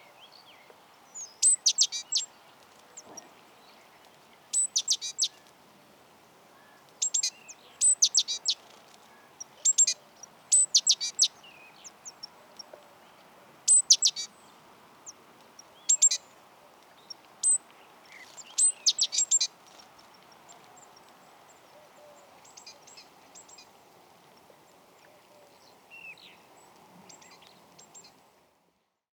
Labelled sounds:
Great Tit (Parus major)
- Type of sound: alarm call